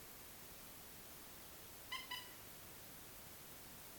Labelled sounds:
Common Moorhen (Gallinula chloropus)
- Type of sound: nocturnal flight call
- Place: Cheshire St, Audlem, Cheshire, England, United Kingdom
- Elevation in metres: 70
- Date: 2020-09-04 02:11